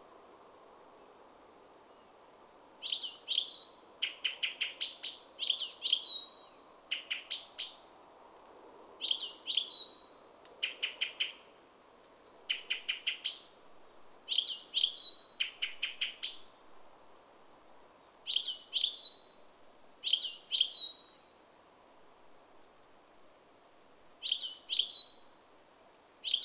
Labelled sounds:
Blyth's Reed Warbler (Acrocephalus dumetorum)